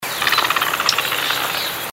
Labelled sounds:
Great Egret (Ardea alba)
- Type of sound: call
- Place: Sultanpur Bird Sanctuary, India
- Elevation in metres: 70
- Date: 2012-11-02 12:00